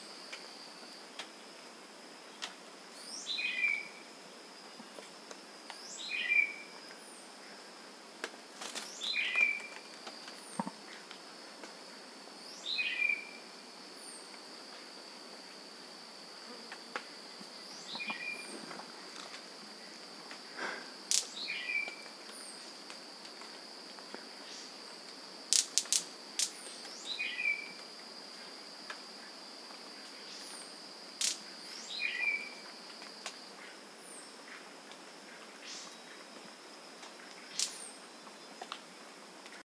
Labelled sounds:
Bronze-olive Pygmy Tyrant (Pseudotriccus pelzelni)
- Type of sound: wing snaps
- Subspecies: annectens
- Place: Mashpi Road, Pichincha, Ecuador
- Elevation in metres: 1300
- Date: 2010-06-06 08:05